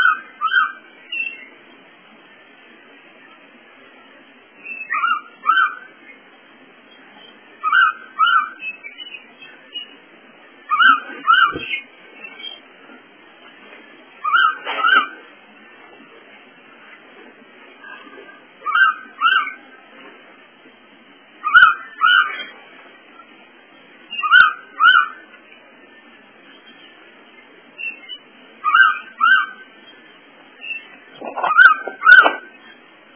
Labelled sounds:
Mangrove Pitta (Pitta megarhyncha)
- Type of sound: song